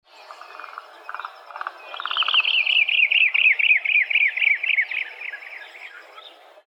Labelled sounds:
Brown-crowned Tchagra (Tchagra australis)
- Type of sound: Song
- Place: Babati, Arusha, Tanzania
- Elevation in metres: 1200
- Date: 2011-11-19 09:53
- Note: Habitat: dry disturbed forest near fields